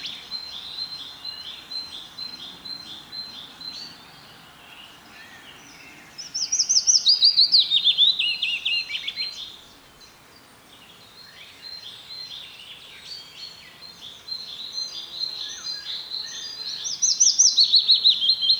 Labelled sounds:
Willow Warbler (Phylloscopus trochilus)
- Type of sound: song